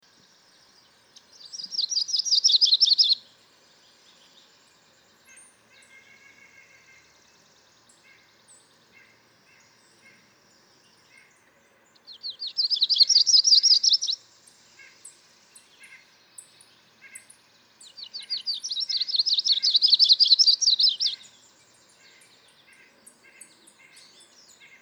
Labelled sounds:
Myrtle Warbler (Setophaga coronata)
- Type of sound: song
- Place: Brookline, Hillsborough County, New Hampshire, United States
- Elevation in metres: 70
- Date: 2020-05-03 12:30